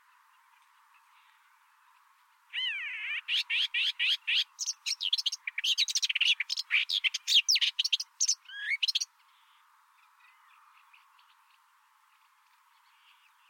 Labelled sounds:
Marsh Warbler (Acrocephalus palustris)
- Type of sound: song